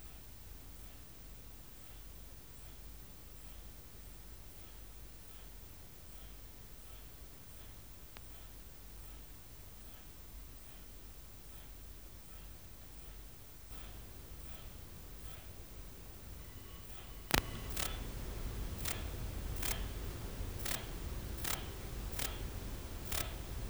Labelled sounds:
Werner's Bush-cricket (Rhacocleis werneri)
- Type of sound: calling song